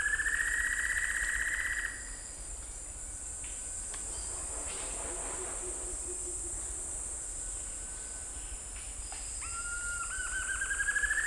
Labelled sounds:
Common Paradise Kingfisher (Tanysiptera galatea)
- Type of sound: song